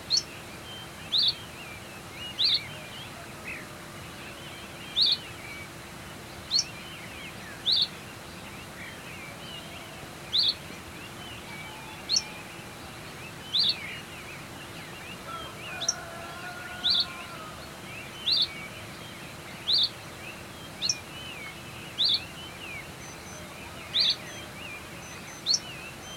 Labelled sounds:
Bran-colored Flycatcher (Myiophobus fasciatus)
- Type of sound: dawn song